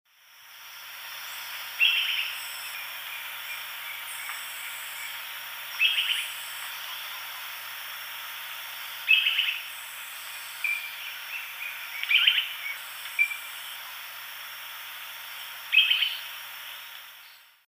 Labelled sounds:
Yellow-throated Flycatcher (Conopias parvus)
- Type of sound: call
- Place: Loreto: 3 km SE of Jeberos, Peru
- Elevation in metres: 165